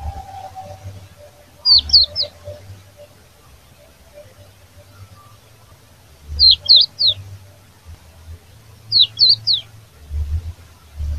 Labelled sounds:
Crested Lark (Galerida cristata)
- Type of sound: call